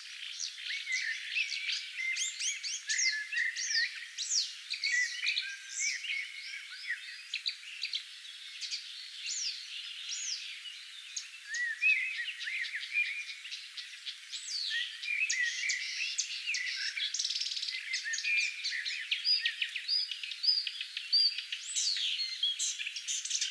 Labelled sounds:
Marsh Warbler (Acrocephalus palustris)
- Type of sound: song